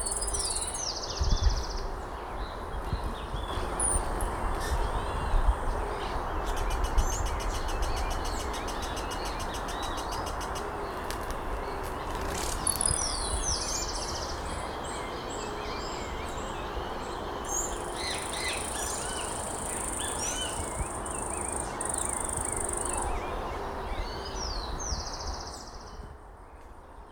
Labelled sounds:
Glittering-bellied Emerald (Chlorostilbon lucidus)